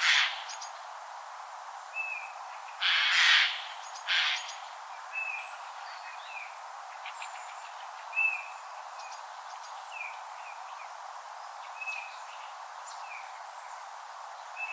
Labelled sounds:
Eurasian Jay (Garrulus glandarius)